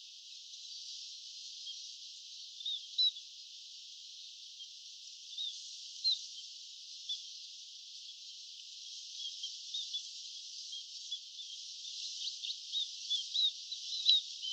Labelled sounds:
Scaly-breasted Munia (Lonchura punctulata)
- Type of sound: song